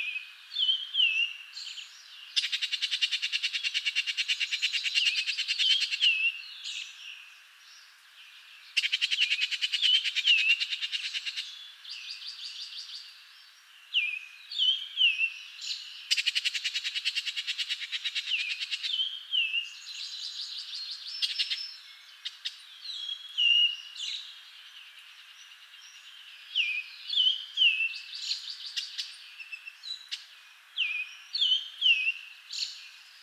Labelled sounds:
Black-backed Oriole (Icterus abeillei)
- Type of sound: call